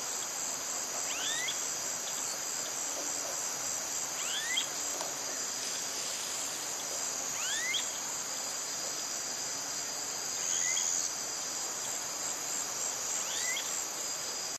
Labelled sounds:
Smooth-billed Ani (Crotophaga ani)
- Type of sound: alarm call